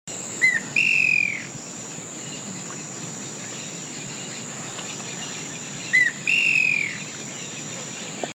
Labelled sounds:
Riparian Antbird (Cercomacroides fuscicauda)
- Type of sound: song
- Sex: male
- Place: tambopata jungle lodge, Peru
- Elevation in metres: 200
- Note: probable split